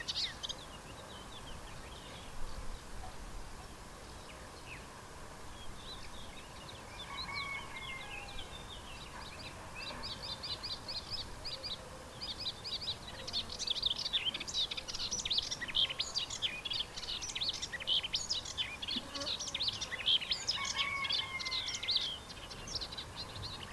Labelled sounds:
Melodious Warbler (Hippolais polyglotta)
- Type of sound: song